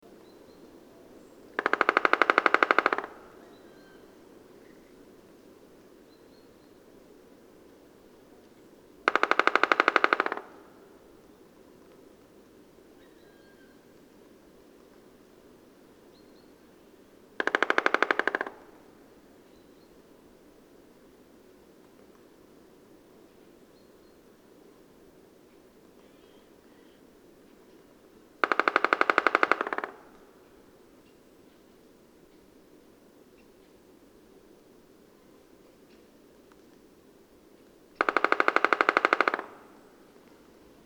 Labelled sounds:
Eurasian Three-toed Woodpecker (Picoides tridactylus)
- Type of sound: drumming
- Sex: male
- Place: Tivedens National Park, Västergötland, Sweden
- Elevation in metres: 170
- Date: 2013-09-08 07:55
- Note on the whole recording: Authentic break between drum estimates. No connecting cut